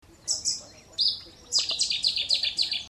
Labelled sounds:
Cetti's Warbler (Cettia cetti)
- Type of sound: song
- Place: Paul do Boquilobo, Golegã, Santarém District, Portugal
- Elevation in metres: 20
- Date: 2018-08-19 08:45